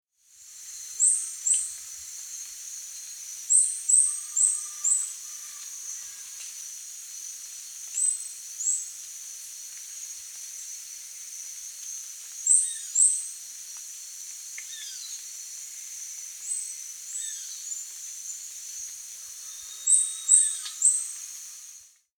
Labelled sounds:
Bar-breasted Piculet (Picumnus aurifrons)
- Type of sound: song
- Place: R’o Yanayacu area near Muyuna lodge, Loreto, Peru
- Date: 2010-08-02 6:30